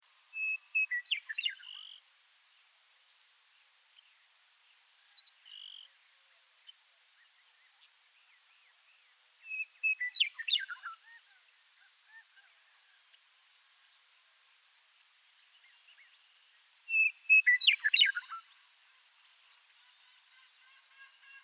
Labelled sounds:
Western Meadowlark (Sturnella neglecta)
- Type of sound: song
- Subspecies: neglecta
- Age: adult
- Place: Whitewater Draw WA, near McNeal, Cochise Co, Arizona, United States
- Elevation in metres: 1200
- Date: 2020-04-01 06:34
- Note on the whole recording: singing from a 1 m bush on wide open flats; wintering or migrating individual